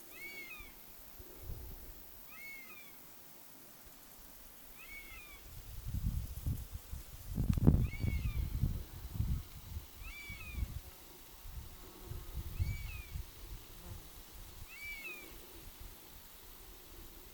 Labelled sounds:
European Honey Buzzard (Pernis apivorus)
- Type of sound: call